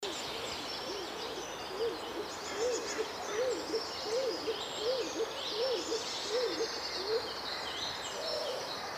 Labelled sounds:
Stock Dove (Columba oenas)
- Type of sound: song
- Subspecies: oenas
- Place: Amstelpark, Buitenveldert, Amsterdam, Netherlands
- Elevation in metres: 0
- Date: 2010-04-17 8:58
- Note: bird seen, same bird as 61553xc